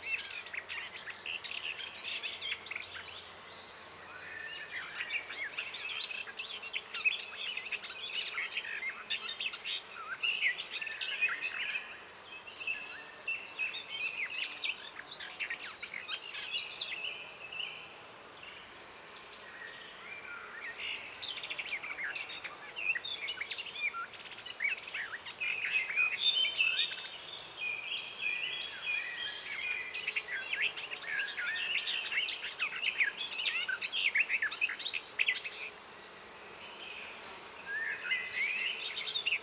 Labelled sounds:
Garden Warbler (Sylvia borin)
- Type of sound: song